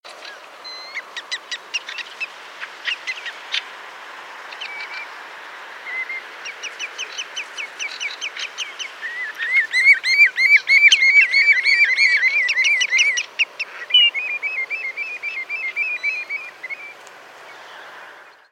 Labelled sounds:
Common Redshank (Tringa totanus)
- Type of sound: alarm call, call, flight call, song
- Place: Lierne, Trøndelag, Norway
- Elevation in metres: 340
- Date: 2020-05-21 23:10